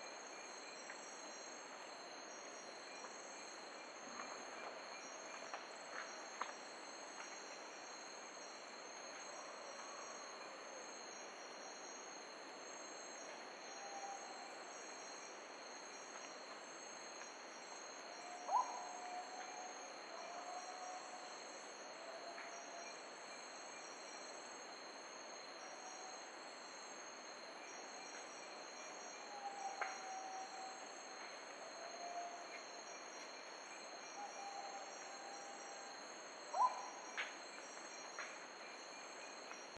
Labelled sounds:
Mentawai Scops Owl (Otus mentawi)